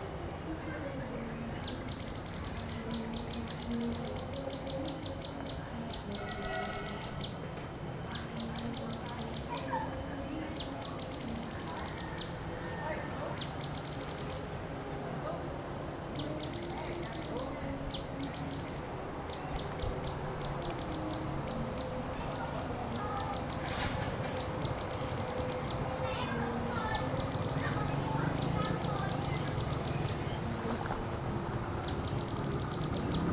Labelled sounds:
Grey-headed Canary-flycatcher (Culicicapa ceylonensis)
- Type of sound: call